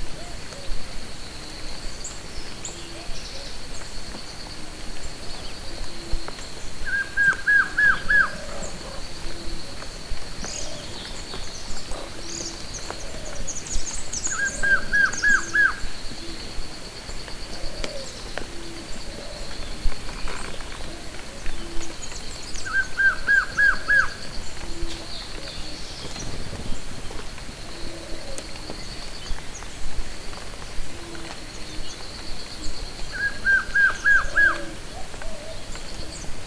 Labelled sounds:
Masked Trogon (Trogon personatus)
- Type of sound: song